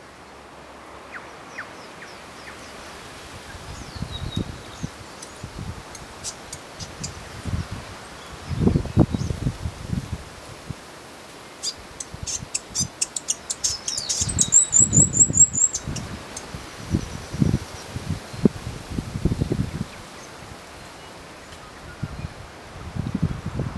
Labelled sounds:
New Zealand Fantail (Rhipidura fuliginosa)
- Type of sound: song